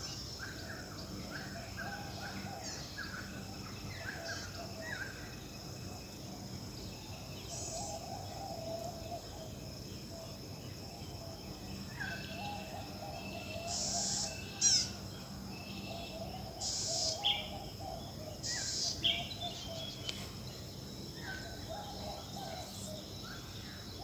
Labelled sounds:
Golden-headed Cisticola (Cisticola exilis)
- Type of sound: song